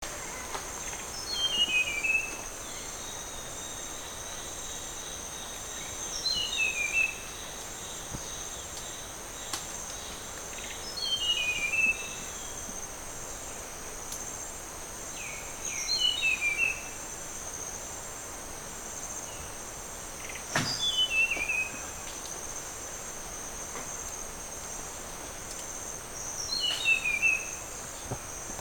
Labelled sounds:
Mangrove Blue Flycatcher (Cyornis rufigastra)
- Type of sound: song? male
- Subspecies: rufigastra
- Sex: male
- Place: Kuala Selangor, Selangor, Malaysia
- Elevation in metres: 2
- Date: 2010-03-09
- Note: in mangrove forest, close to ground